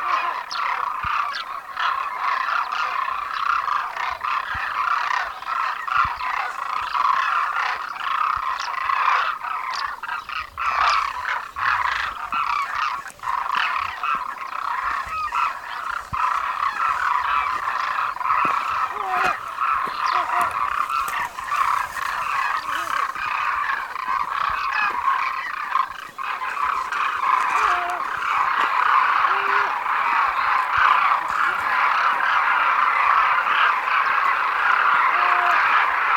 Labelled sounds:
Demoiselle Crane (Grus virgo)
- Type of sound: call